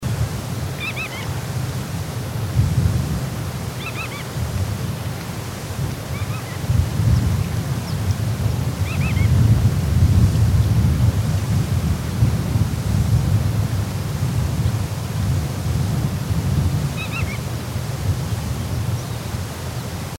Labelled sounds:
Red Knot (Calidris canutus)
- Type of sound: call
- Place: Falsterbo, Sweden
- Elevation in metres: 0
- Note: Tape ref. 1A_292-300